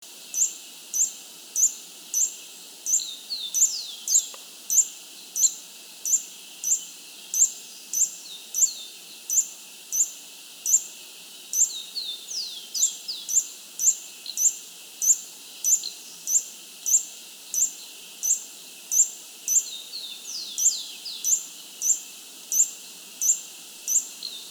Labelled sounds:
Versicolored Emerald (Chrysuronia versicolor)
- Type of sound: song
- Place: São Miguel Arcanjo, São Paulo, Brazil
- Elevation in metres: 800
- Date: 2017-10-24 07:00
- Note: FCF2323 - Fonoteca Casa da Floresta